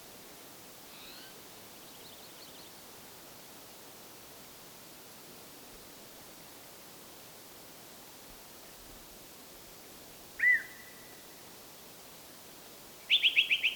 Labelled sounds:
Yellow-breasted Chat (Icteria virens)